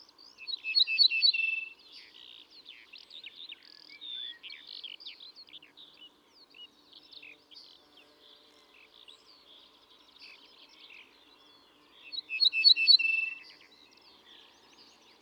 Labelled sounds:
Ortolan Bunting (Emberiza hortulana)
- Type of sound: song